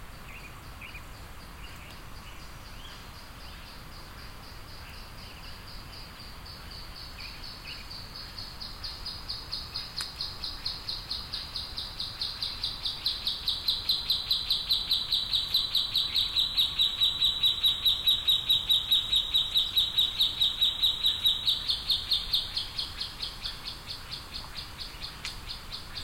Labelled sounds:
Plain-winged Woodcreeper (Dendrocincla turdina)
- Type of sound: song
- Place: Parque do Zizo, Sao Paulo State, Brazil
- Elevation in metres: 700
- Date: 2005-11-28 07:20
- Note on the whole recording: montane rainforest